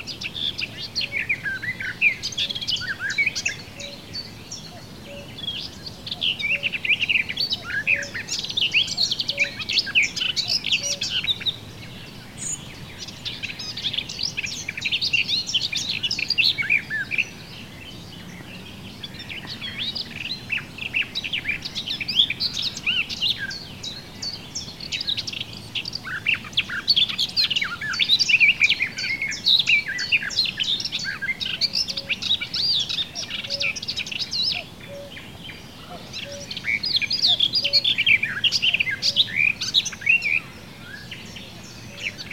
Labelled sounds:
Garden Warbler (Sylvia borin)
- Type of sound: song